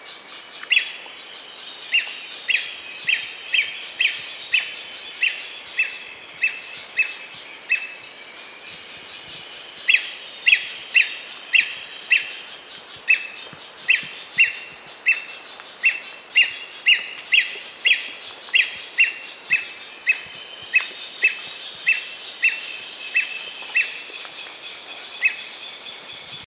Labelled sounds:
African Pied Hornbill (Lophoceros fasciatus)
- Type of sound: call